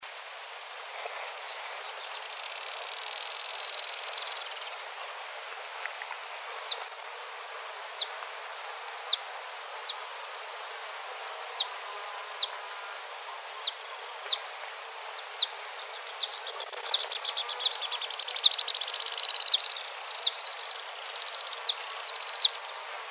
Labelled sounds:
Rusty-vented Canastero (Asthenes dorbignyi)
- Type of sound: song
- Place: Middle Cerro Tunari, Cochabamba dept., Bolivia
- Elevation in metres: 3400
- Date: 2007-07-08 09:30